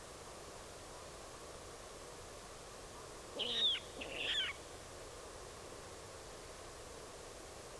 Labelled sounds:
Water Rail (Rallus aquaticus)
- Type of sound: flight call, nocturnal flight call
- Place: Tjele, Viborg Municipality, Central Denmark Region, Denmark
- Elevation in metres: 10
- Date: 2022-04-18 01:30